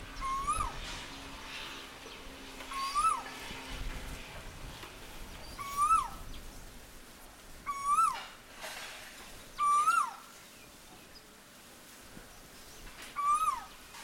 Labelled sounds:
Asian Koel (Eudynamys scolopaceus)
- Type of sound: call
- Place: Pak Thale, Phetchaburi - eBird hotspot Mai Payung Restaurant vicinity, Thailand
- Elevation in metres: 0
- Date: 2020-05-13 09:30
- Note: Recorded with my ZOOM H5 Handy Recorder. High Pass Filter applied with Audacity Visiting eBird hotspot "Mai Payung Restaurant vicinity" and this bird sitting on top of the kitchen As the restaurant is on the water front with the tree between the water and the restaurant there was no room to get a picture